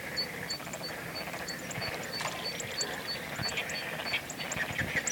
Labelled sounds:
Zitting Cisticola (Cisticola juncidis)
- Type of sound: song
- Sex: male
- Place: Gimje-si, Jeollabuk-do, South Korea
- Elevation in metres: 0
- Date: 2021-06-12 07:30